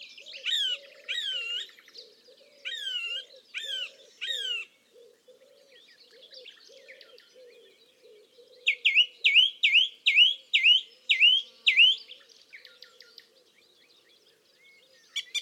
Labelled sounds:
Song Thrush (Turdus philomelos)
- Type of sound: song